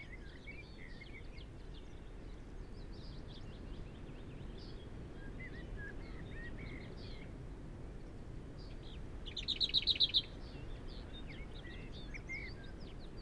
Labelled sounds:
Lesser Whitethroat (Curruca curruca)
- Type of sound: song